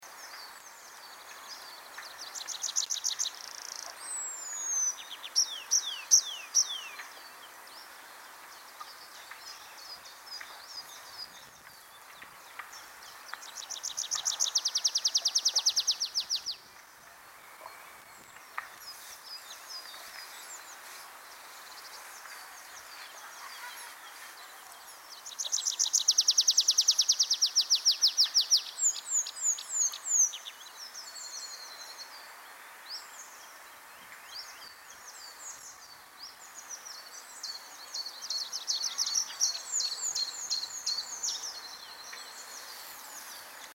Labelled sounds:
Tree Pipit (Anthus trivialis)
- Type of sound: song
- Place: Vlakte van Waalsdorp, Meijendel, Wassenaar, Zuid-Holland, Netherlands
- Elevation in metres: 10
- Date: 2014-04-06 11:00
- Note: Bird singing from top of (still leafless) tree. It flew off at the end of the recording. Cloudy weather. Recorded with internal microphone of Edirol R09-HR